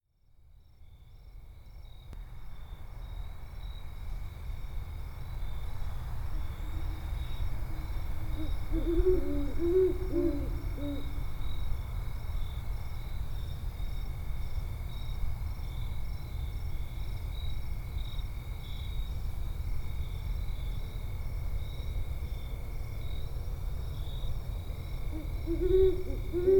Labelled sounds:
Great Horned Owl (Bubo virginianus)
- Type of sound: call
- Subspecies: virginianus
- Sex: female, male
- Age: adult
- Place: Skidaway Island, Chatham County, GA USA, United States
- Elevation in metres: 0
- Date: 2019-11-11 21:00
- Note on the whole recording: This is an extension of another I have posted with the Great Horned alone. In this clip a Barred Owl pair, even closer, chimes in and there are four birds are calling